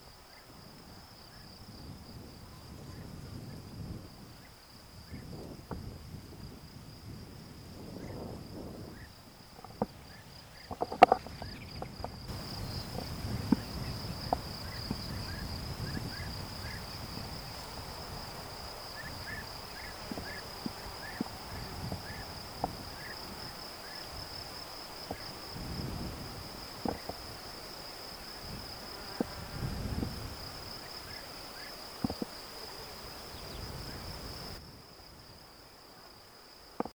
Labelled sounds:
European Bee-eater (Merops apiaster)
- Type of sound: flight call